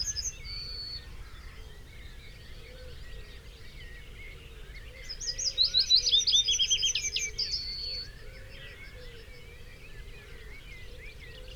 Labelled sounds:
Willow Warbler (Phylloscopus trochilus)
- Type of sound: song